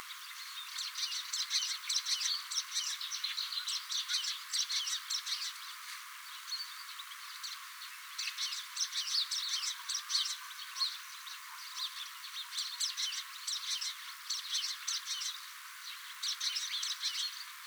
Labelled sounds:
Common Waxbill (Estrilda astrild)
- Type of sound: call
- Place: Vega de Granada (near Chauchina), Granada, Andalusia, Spain
- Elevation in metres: 550
- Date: 2022-09-04 09:30